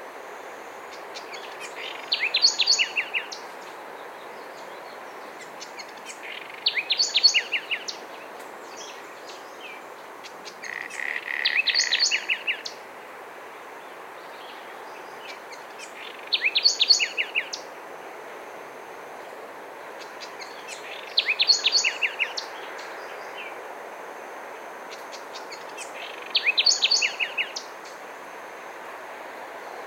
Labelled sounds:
House Wren (Troglodytes aedon)